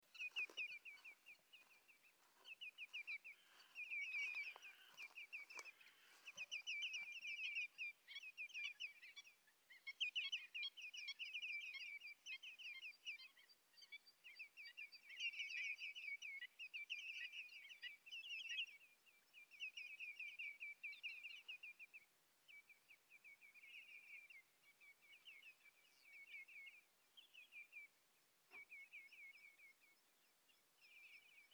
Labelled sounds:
Common Greenshank (Tringa nebularia)
- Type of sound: call
- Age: adult
- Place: Chong Ming Dong Tan NR, China
- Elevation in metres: 0
- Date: 2019-06-19 13:47